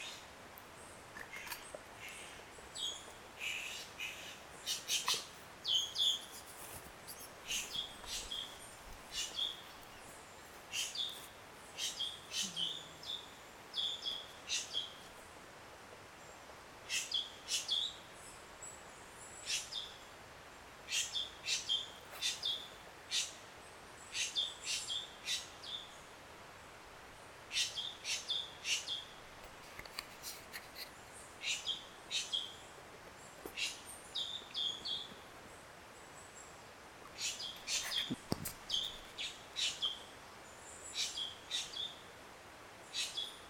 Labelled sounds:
Azure-hooded Jay (Cyanolyca cucullata)
- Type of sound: call
- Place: Bosque de Paz Biological Reserve, Costa Rica
- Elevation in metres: 1500
- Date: 2019-03-11 09:30